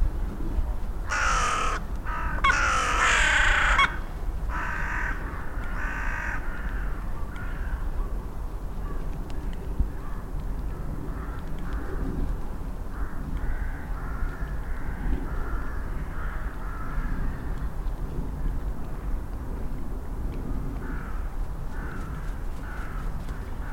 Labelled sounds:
Carrion Crow (Corvus corone)
- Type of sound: call